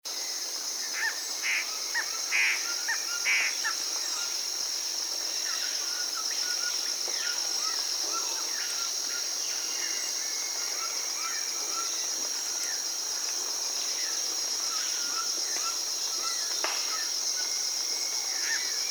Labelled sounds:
Grey Antbird (Cercomacra cinerascens)
- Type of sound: song
- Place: Sacha Lodge, Sucumbios, Ecuador
- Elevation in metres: 250
- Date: 2006-08-03 07:15